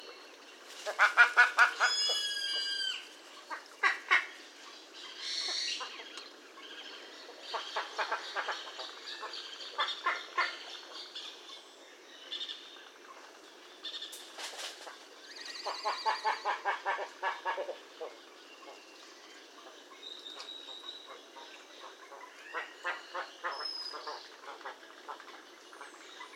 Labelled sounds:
Boat-billed Heron (Cochlearius cochlearius)
- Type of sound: call
- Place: Ventanilla, Mazunte, Santa María Tonameca, Oaxaca, Mexico
- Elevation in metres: 60
- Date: 2021-02-14 08:30